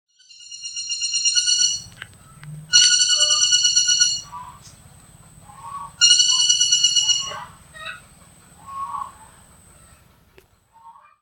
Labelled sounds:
Greater Flameback (Chrysocolaptes guttacristatus)
- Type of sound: call
- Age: adult
- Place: Village Bagsara, Duari, Paba Upazila (near Nowhata), Rajshahi District, Rajshahi Division, Bangladesh
- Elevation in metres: 20
- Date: 2021-10-09 00:00